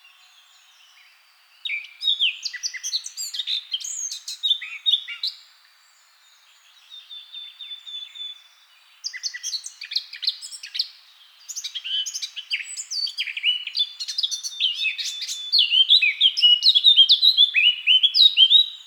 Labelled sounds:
Eurasian Blackcap (Sylvia atricapilla)
- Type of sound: song